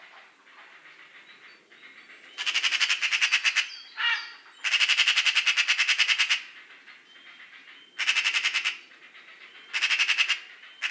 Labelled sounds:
Eurasian Magpie (Pica pica)
- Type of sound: alarm call